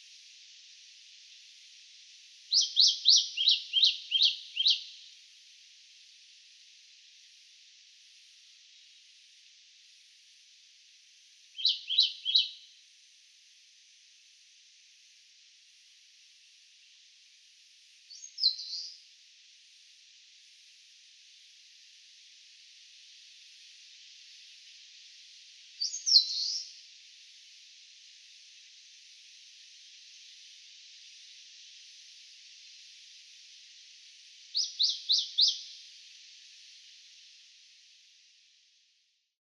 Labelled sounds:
Eastern Crowned Warbler (Phylloscopus coronatus)
- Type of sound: song